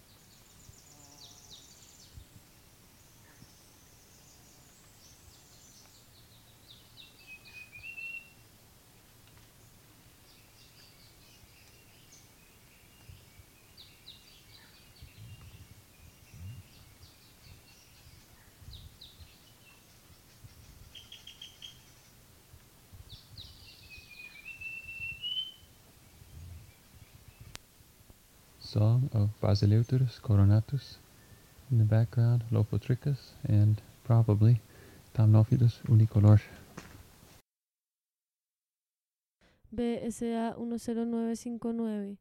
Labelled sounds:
Russet-crowned Warbler (Myiothlypis coronata)
- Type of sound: song